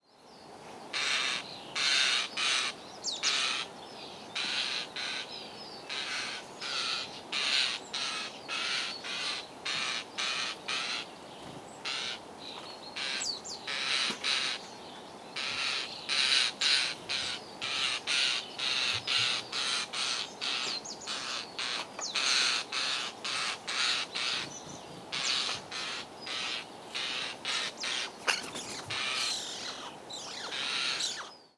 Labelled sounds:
Common Starling (Sturnus vulgaris)
- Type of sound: begging call, call
- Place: Tori, Tori Parish, Pärnu maakond, Estonia
- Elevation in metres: 20
- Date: 2023-06-25 06:00
- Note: Hpf